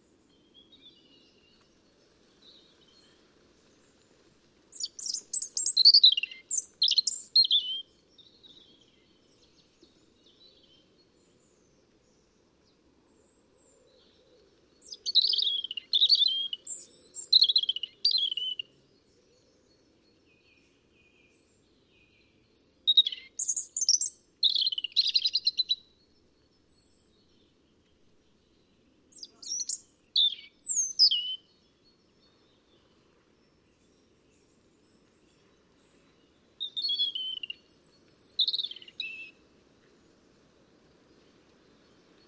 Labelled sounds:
European Robin (Erithacus rubecula)
- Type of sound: song